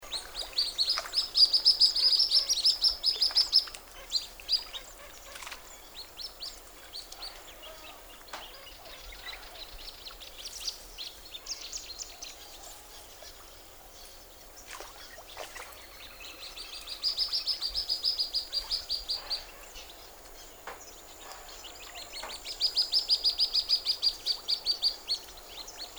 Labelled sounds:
Little Grebe (Tachybaptus ruficollis)
- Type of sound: call, song
- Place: Flix, La Ribera d'Ebre, Catalunya, Spain
- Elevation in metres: 40
- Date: 2018-08-03 09:00
- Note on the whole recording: juveniles calling and adults (0:52)